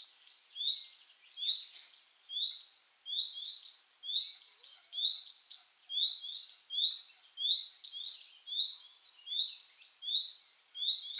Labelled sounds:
Common Redstart (Phoenicurus phoenicurus)
- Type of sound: call